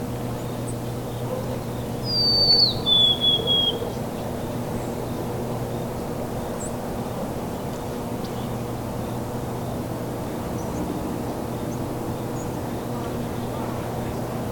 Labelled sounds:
Golden-crowned Sparrow (Zonotrichia atricapilla)
- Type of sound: song
- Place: East Loma Alta Drive, Altadena, Los Angeles County, California, United States
- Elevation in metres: 460
- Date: 2017-12-13 07:57
- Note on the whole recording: Songs Recorded in a suburban neighborhood in an area with chaparral. Machinery noise, a car, and human voices are audible in the background. Equipment: Sony PCM-M10 recorder and a Sennheiser ME67 microphone. Edits: trimmed and normalized to -3 dB